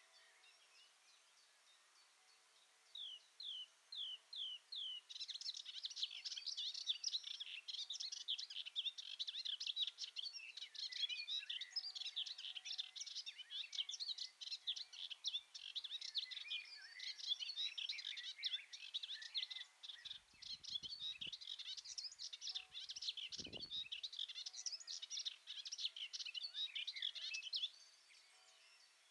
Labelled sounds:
Melodious Warbler (Hippolais polyglotta)
- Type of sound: song